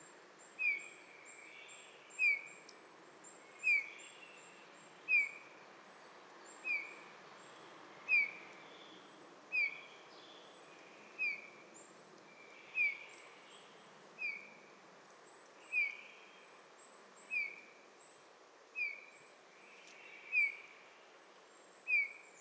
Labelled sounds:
Eurasian Bullfinch (Pyrrhula pyrrhula)